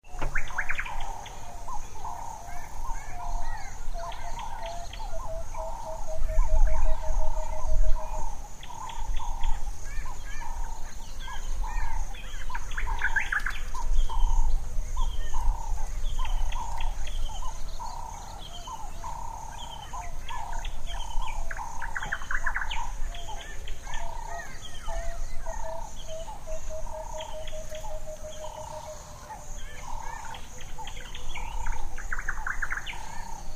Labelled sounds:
Eastern Nicator (Nicator gularis)
- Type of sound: song
- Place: South Luangwa National Park Lodge, Zambia
- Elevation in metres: 510
- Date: 2007-04-23 08:00